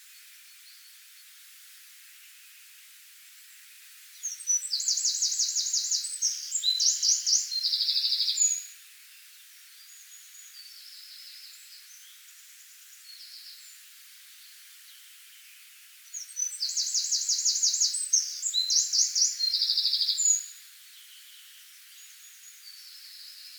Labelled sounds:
Eurasian Wren (Troglodytes troglodytes)
- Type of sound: song
- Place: Near Neuburg an d. Donau, Germany
- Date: 2015-05-09 07:30